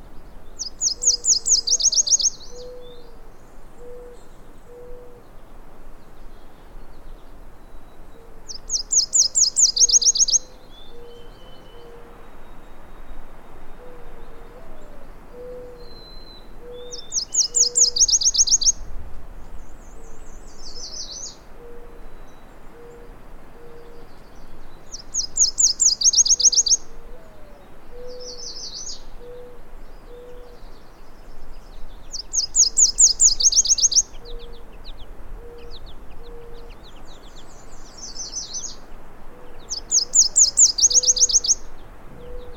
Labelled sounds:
Nashville Warbler (Leiothlypis ruficapilla)
- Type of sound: song